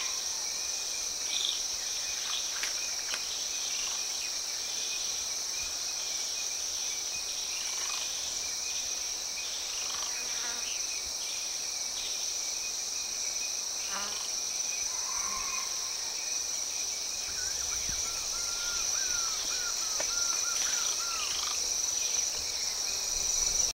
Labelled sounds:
Ashy-headed Green Pigeon (Treron phayrei)